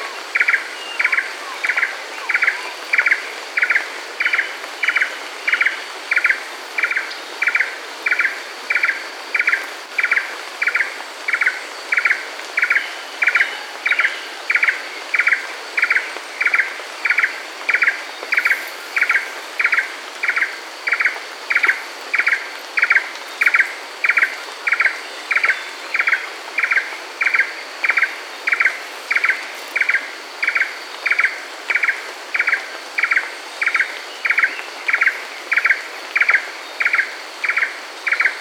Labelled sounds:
Blue-eared Barbet (Psilopogon duvaucelii)
- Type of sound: song